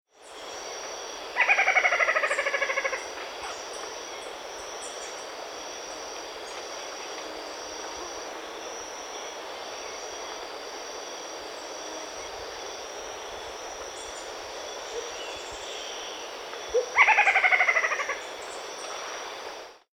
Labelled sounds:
Golden-headed Quetzal (Pharomachrus auriceps)
- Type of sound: call
- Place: PN Tatamá, Montezuma trail near Pueblo Rico, Risaralda, Colombia
- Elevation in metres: 1600
- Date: 2010-01-01 11:40